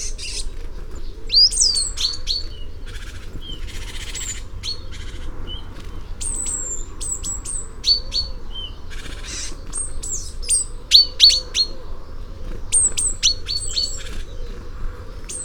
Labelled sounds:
Coal Tit (Periparus ater)
- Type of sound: call